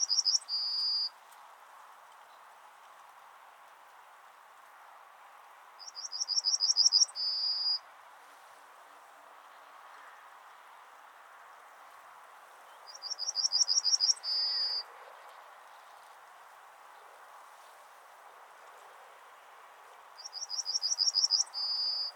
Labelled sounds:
Yellowhammer (Emberiza citrinella)